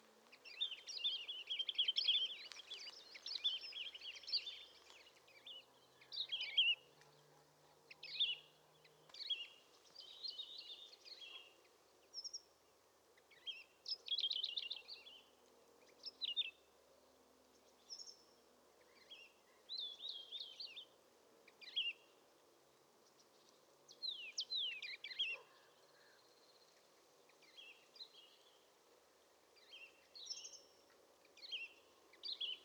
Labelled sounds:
Woodlark (Lullula arborea)
- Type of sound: alarm call, call, flight call, subsong
- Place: Moisson, Yvelines, Île-de-France, France
- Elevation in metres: 30
- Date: 2021-03-07 08:00